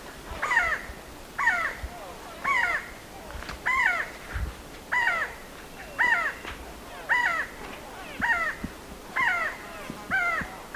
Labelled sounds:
Powerful Woodpecker (Campephilus pollens)
- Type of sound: call